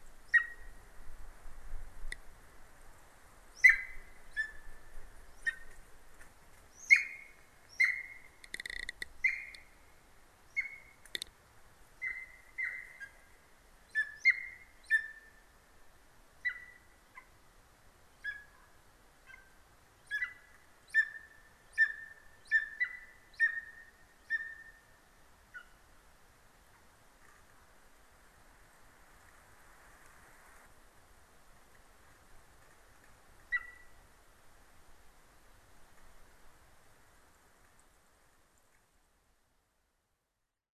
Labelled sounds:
Golden Eagle (Aquila chrysaetos)